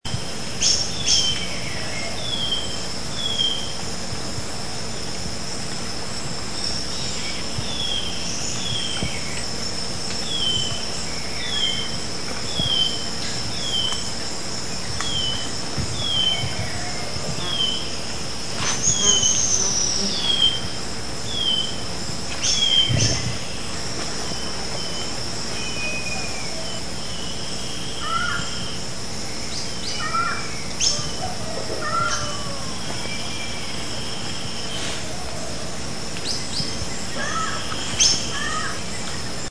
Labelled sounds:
Alagoas Tyrannulet (Phylloscartes ceciliae)
- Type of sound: call
- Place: Engenho Jussará, Gravatá, Pernambuco, Brazil
- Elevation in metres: 700
- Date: 2006-10-22 06:35